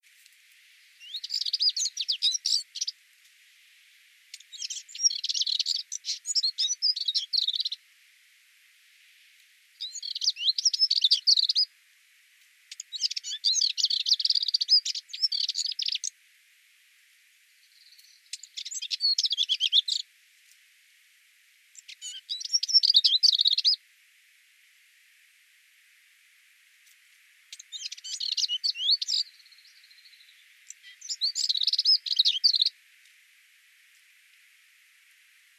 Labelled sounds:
Marmora's Warbler (Curruca sarda)
- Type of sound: song
- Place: Vivario, Haute-Corse, Corsica, France
- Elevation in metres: 1100
- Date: 2015-05-07 18:00